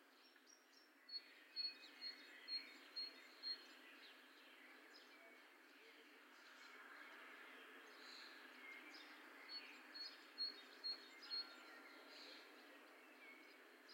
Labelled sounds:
Common Blackbird (Turdus merula)